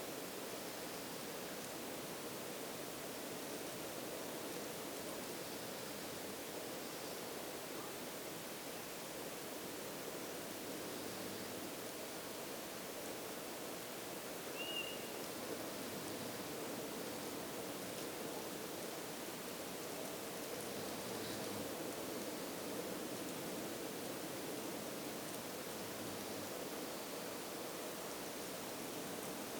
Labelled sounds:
Eurasian Stone-curlew (Burhinus oedicnemus)